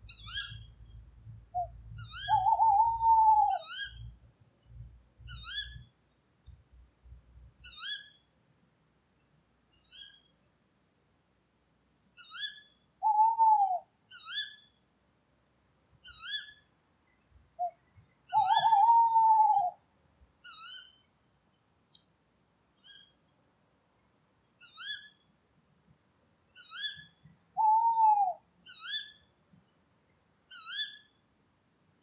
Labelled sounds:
Tawny Owl (Strix aluco)